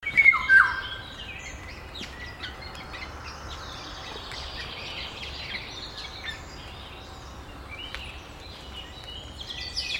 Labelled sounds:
Eurasian Golden Oriole (Oriolus oriolus)
- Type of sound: song
- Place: Berlin, Berlin, Germany
- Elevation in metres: 70
- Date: 2015-02-06 00:00